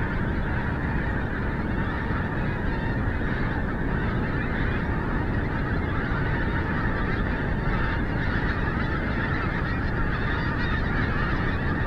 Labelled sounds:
Pink-footed Goose (Anser brachyrhynchus)